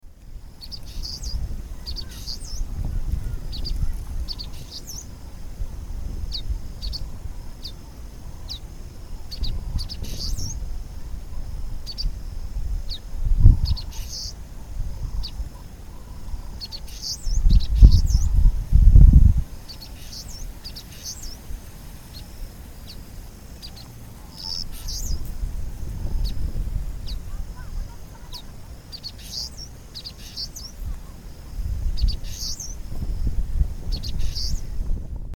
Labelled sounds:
Common Waxbill (Estrilda astrild)
- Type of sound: song
- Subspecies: cavendishi
- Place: Inhaca island, Mozambique
- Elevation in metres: 5
- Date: 2012-06-16 16:30